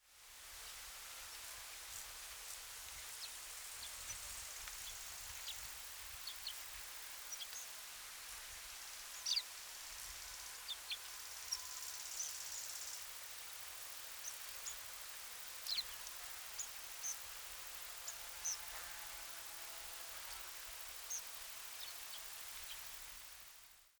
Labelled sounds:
Tawny Pipit (Anthus campestris)
- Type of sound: flight call
- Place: Trizac, Cantal, Auvergne-Rhône-Alpes, France
- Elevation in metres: 1200
- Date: 2017-08-29 12:30
- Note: Common Linnet bearly hearable at the beginning. Tree Pipit: 2 call types all along the recording, higher pitched than the other species. High-pass filtered (1000Hz, 12dB)